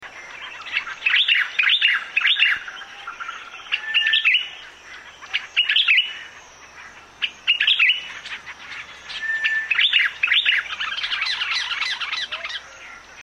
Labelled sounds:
Dark-capped Bulbul (Pycnonotus tricolor)
- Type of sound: call, song
- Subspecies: tricolor
- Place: Popa Falls, Namibia
- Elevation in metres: 1000
- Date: 2009-11-22 8:03